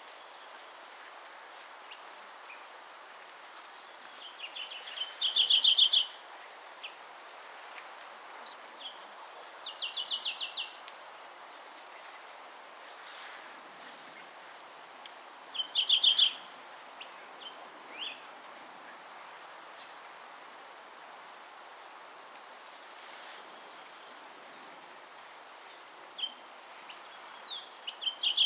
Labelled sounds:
Olive Warbler (Peucedramus taeniatus)
- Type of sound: song